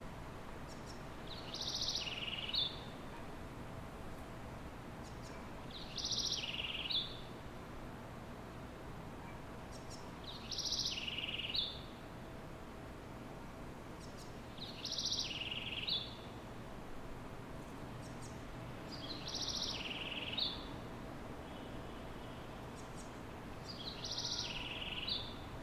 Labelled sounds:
House Wren (Troglodytes aedon)
- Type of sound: song
- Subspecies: musculus
- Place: Rio Bonito de Baixo - Nova Friburgo - RJ, Brazil
- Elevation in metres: 850
- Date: 2016-09-15 10:00